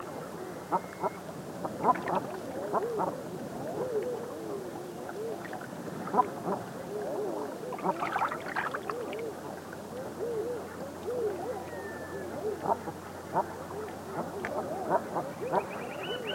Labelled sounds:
Brant Goose (Branta bernicla)
- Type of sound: call
- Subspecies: hrota
- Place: Adventdalsdeltaet, Longyearbyen, Svalbard, Norway
- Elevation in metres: 0
- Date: 2018-05-28 06:00
- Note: Micbooster EM-172, birds on open sea